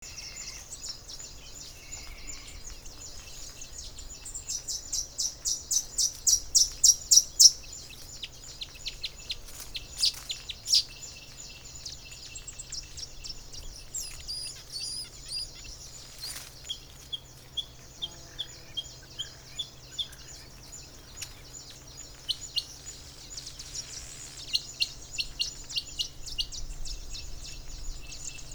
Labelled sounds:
Golden-backed Bishop (Euplectes aureus)
- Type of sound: song
- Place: Lobata, São Tomé, Sao Tome
- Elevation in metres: 20
- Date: 2018-01-08 15:30